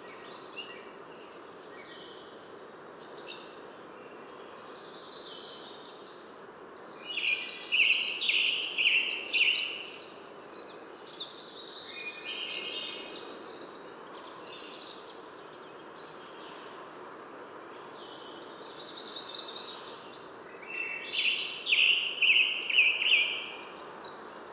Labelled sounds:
Western Tanager (Piranga ludoviciana)
- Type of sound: song